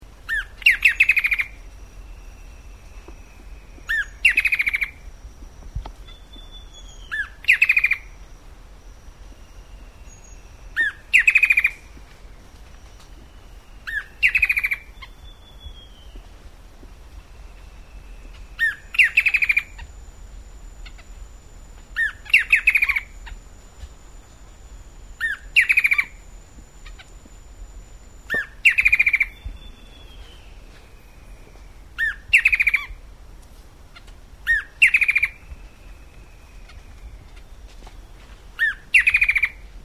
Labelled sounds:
Blackish Antbird (Cercomacroides nigrescens)
- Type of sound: call, song
- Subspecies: approximans
- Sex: male
- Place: Andrew's Camp, Noel Kempff Mercado NP, Santa Cruz, Bolivia
- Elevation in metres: 200
- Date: 1993-04-09 12:00
- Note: After playback. Swamp forest